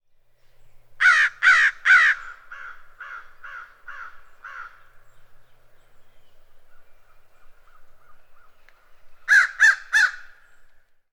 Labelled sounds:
American Crow (Corvus brachyrhynchos)
- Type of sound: call
- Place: Sewanee, Franklin County, Tennessee, United States
- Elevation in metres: 580
- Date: 2008-03-09 10:50